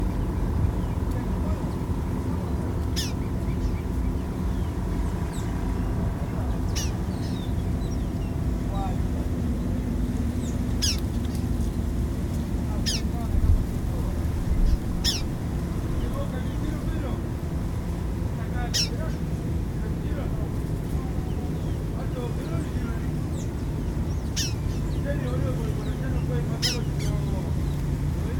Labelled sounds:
Yellow-billed Cardinal (Paroaria capitata)
- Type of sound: call
- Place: Victoria, Entre Ríos, Argentina
- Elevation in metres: 10
- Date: 2020-08-04 14:00